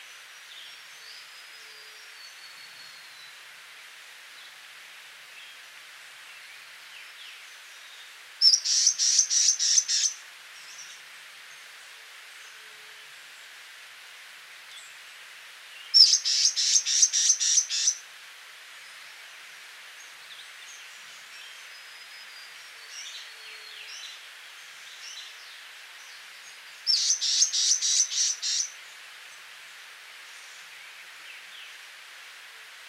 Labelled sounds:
Rufous-tailed Antbird (Drymophila genei)
- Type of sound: song